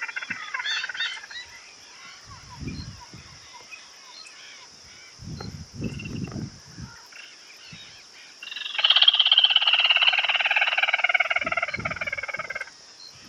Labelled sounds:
Grey-breasted Crake (Laterallus exilis)
- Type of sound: song